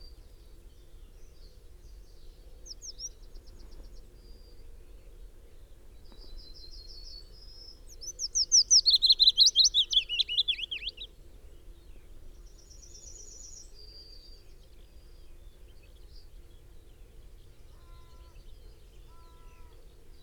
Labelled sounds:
Willow Warbler (Phylloscopus trochilus)
- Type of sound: song
- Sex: male
- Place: Ryedale District (near Helperthorpe), North Yorkshire, England, United Kingdom
- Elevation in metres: 80
- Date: 2012-06-13 06:33